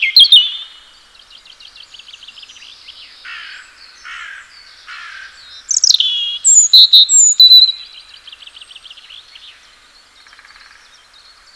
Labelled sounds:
European Robin (Erithacus rubecula)
- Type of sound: song